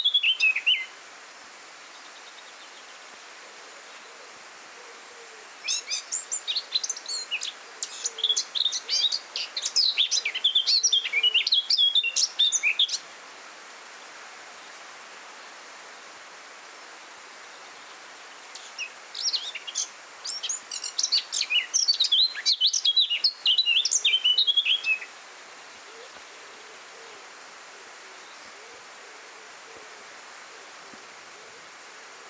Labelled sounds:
Eurasian Blackcap (Sylvia atricapilla)
- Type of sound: song